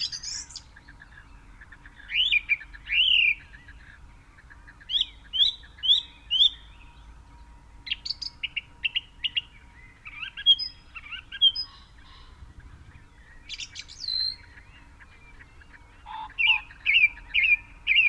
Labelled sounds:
Song Thrush (Turdus philomelos)
- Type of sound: song